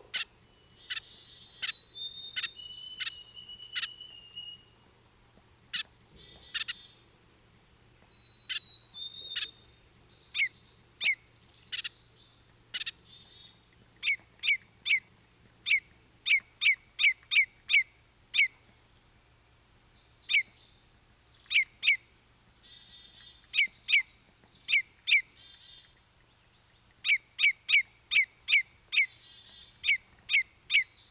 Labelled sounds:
Ruby-crowned Kinglet (Corthylio calendula)